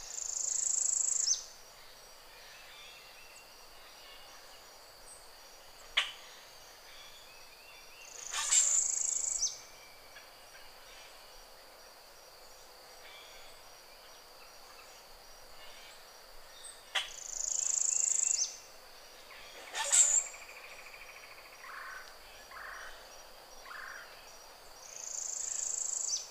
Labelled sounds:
Common Grackle (Quiscalus quiscula)
- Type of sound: song